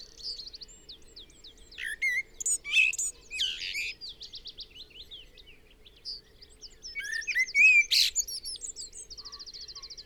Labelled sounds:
Common Blackbird (Turdus merula)
- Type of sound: song